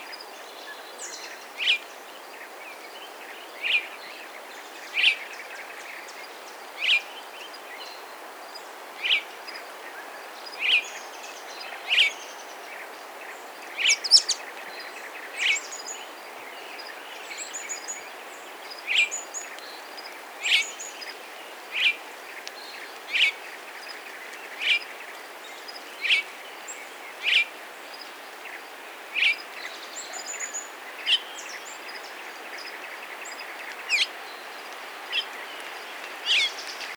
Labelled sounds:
Violet-backed Starling (Cinnyricinclus leucogaster)